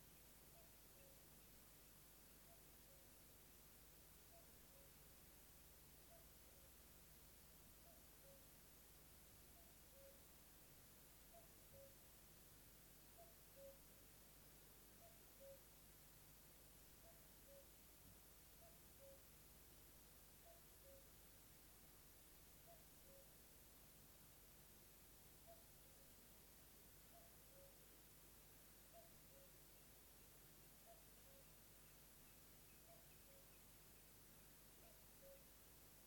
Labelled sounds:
Common Snipe (Gallinago gallinago)